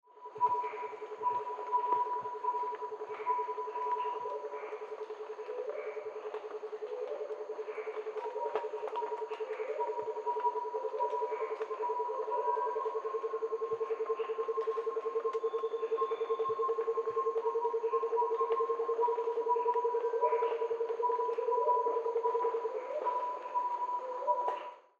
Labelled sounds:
White-fronted Scops Owl (Otus sagittatus)
- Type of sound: song
- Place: Tambon Huai Mae Priang, Amphoe Kaeng Krachan, Chang Wat Phetchaburi, Thailand
- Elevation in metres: 380
- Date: 2016-02-15 06:00